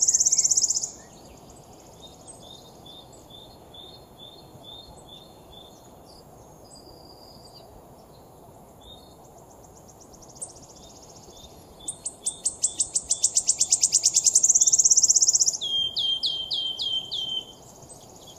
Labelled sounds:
Wood Warbler (Phylloscopus sibilatrix)
- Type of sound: song